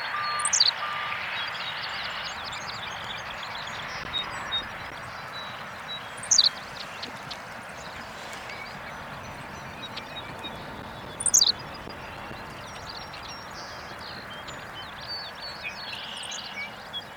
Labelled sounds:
Henslow's Sparrow (Centronyx henslowii)
- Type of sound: song